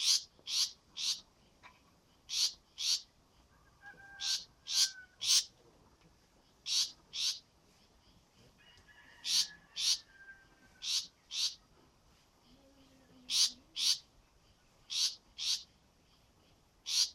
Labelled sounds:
Grey-backed Shrike (Lanius tephronotus)
- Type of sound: call